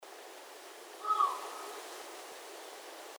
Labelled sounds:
Eurasian Bittern (Botaurus stellaris)
- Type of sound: call, flight call
- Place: Mortel, Mook en Middelaar, Limburg, Netherlands
- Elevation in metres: 10
- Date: 2017-11-09 00:05
- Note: Night recording. Sounds like Bittern, but I'm not familiar with its flight call